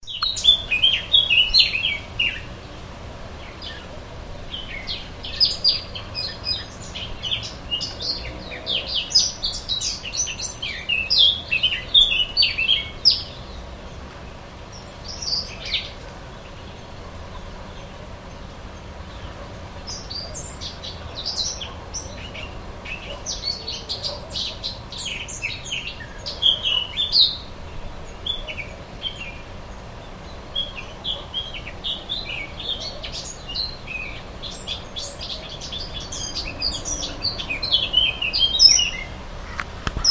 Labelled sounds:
Eurasian Blackcap (Sylvia atricapilla)
- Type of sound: song
- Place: Graaff Reinet, Eastern Cape, South Africa
- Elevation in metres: 800
- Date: 2013-01-14 06:00
- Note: Bird calling from dense Conifer foliage for about 10 minutes and again at 11h15 also for approximately 10 minutes